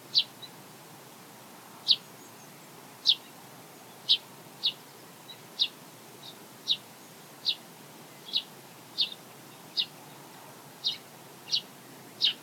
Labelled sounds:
Eurasian Tree Sparrow (Passer montanus)